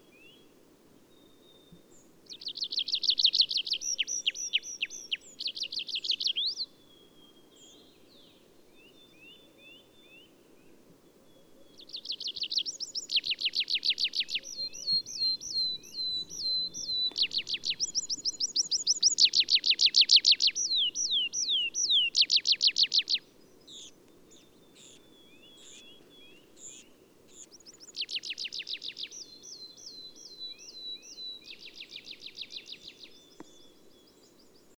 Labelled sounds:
Tree Pipit (Anthus trivialis)
- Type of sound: song